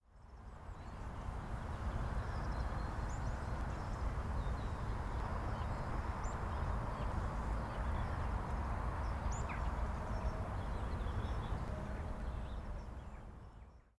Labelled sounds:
European Rock Pipit (Anthus petrosus)
- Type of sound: flight call
- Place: Great Britain (near Stanford Bridge), Worcestershire, England, United Kingdom
- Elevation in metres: 40
- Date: 2019-10-14 09:57